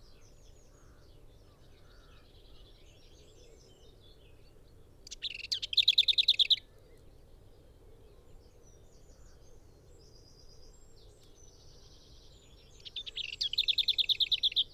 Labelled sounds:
Lesser Whitethroat (Curruca curruca)
- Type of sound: song